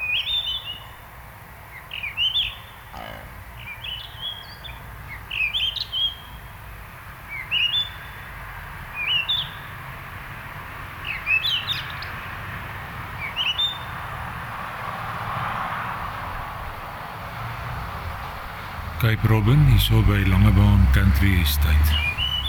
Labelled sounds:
Cape Robin-Chat (Cossypha caffra)
- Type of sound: song